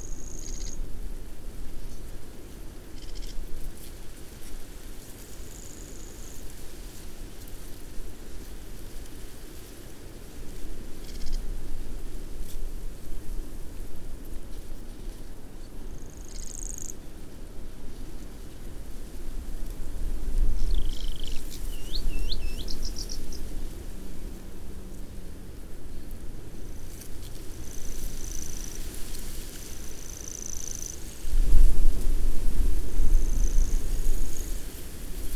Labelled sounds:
Common Grasshopper Warbler (Locustella naevia)
- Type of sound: song